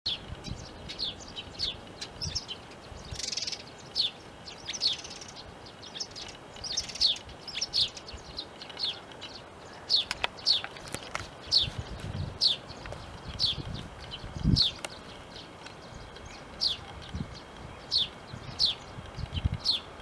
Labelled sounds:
Eurasian Tree Sparrow (Passer montanus)
- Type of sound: call
- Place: Cresswell, Northumberland, England, United Kingdom
- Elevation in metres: 4
- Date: 2013-03-17 11:00